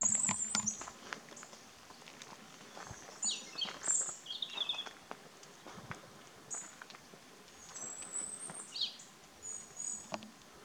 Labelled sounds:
European Robin (Erithacus rubecula)
- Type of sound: song
- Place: Bouzzen, commune de Bordj Ethar, wilaya de Jijel, Algeria
- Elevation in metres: 500
- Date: 2018-10-21 15:23
- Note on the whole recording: svp, j'attends une identification des chants